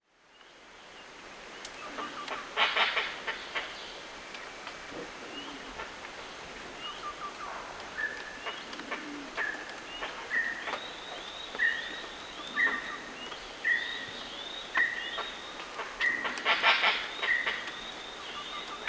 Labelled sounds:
Oriental Dollarbird (Eurystomus orientalis)
- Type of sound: call
- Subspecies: orientalis
- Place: Tham Jia Substation, Khlong Saeng Wildlife Sanctuary, Suratthani Province, Thailand
- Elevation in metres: 140
- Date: 2016-03-31 13:00
- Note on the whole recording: Breeding pair at shoreline nest